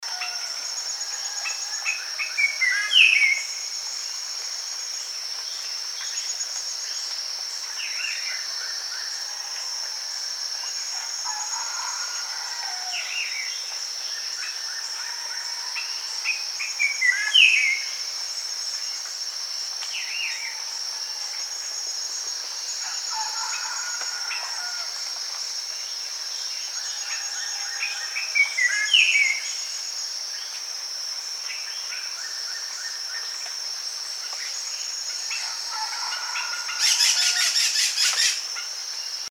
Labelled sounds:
Philippine Bulbul (Hypsipetes philippinus)
- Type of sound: call, song
- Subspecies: saturatior
- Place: Trail to plateau, Samar National Park HQ, Eastern Visayas, Philippines
- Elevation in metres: 260
- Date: 2020-02-23 06:50